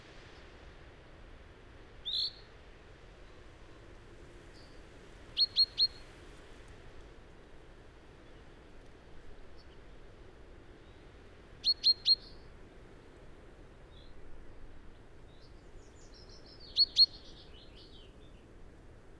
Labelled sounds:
Common Chaffinch (Fringilla coelebs)
- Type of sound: call, song
- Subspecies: coelebs
- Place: Ryedale District (near West Lutton), North Yorkshire, England, United Kingdom
- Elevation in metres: 100
- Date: 2022-04-23 08:04